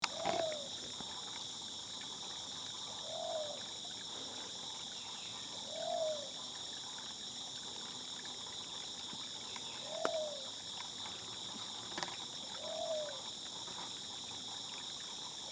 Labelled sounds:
Plumbeous Pigeon (Patagioenas plumbea)
- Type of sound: call
- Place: Area natural el sutu Mistrato, Risaralda, Colombia
- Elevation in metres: 1300
- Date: 2012-11-22 12:00